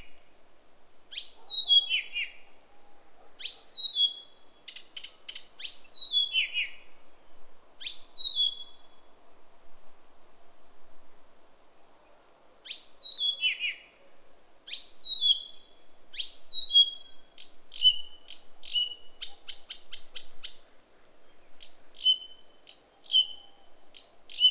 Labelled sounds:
Blyth's Reed Warbler (Acrocephalus dumetorum)